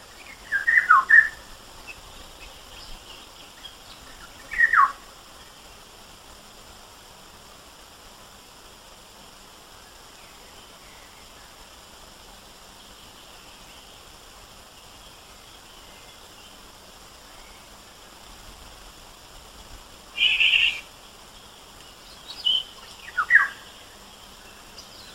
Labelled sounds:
Eurasian Golden Oriole (Oriolus oriolus)
- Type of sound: song